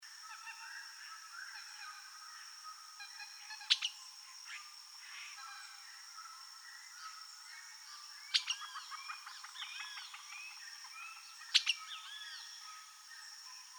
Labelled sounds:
Streaked Flycatcher (Myiodynastes maculatus)
- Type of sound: call
- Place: Reserva Ecológica dos Petroleiros, Tinguá, Nova Iguaçu, RJ, Brazil
- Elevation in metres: 100
- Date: 2016-09-03 07:30